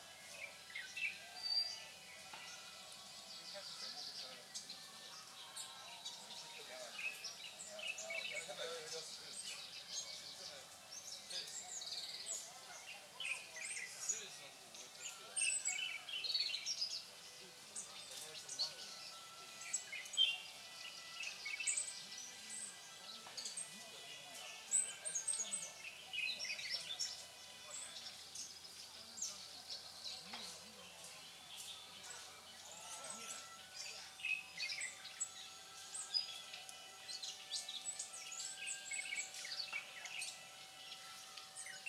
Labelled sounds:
Asian Brown Flycatcher (Muscicapa dauurica)
- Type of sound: subsong